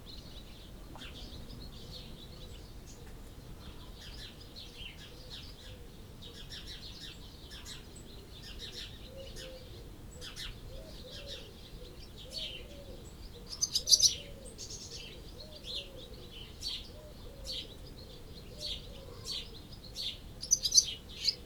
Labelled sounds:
Barn Swallow (Hirundo rustica)
- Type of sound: call